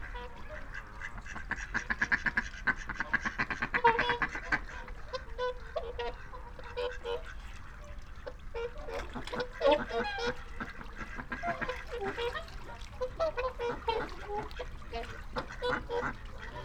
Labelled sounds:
Whooper Swan (Cygnus cygnus)